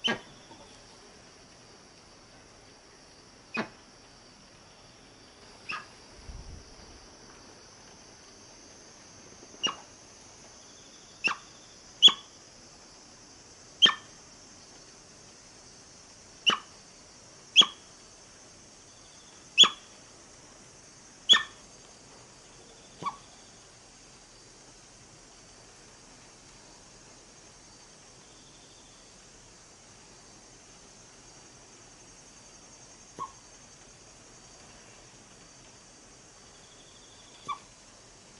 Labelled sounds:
Golden Eagle (Aquila chrysaetos)
- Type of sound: call